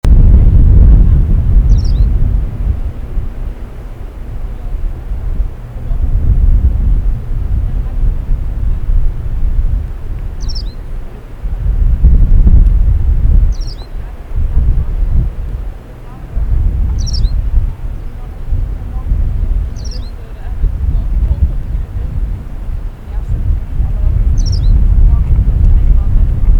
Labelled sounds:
Berthelot's Pipit (Anthus berthelotii)
- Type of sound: call
- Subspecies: berthelotii
- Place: Canical, Madeira, Portugal
- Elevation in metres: 60
- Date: 2022-04-14 12:09
- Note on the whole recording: habitat meadow recording device: Sony PCM A10 no filtering